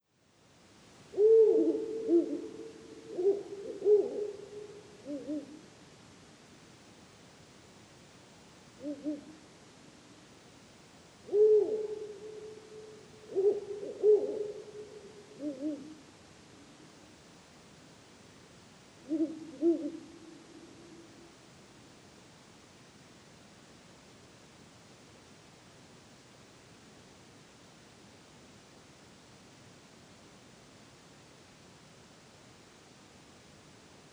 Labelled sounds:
Ural Owl (Strix uralensis)
- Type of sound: song
- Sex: female, male
- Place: Umeå stad, Västerbottens län, Sweden
- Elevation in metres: 10
- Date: 2022-02-28 23:00
- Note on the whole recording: Duet between male and female; a longer version of XC707460. Unattended recording at an unsdisclosed site